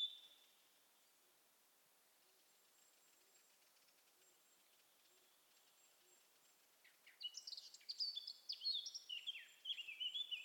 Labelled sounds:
Eurasian Blackcap (Sylvia atricapilla)
- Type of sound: song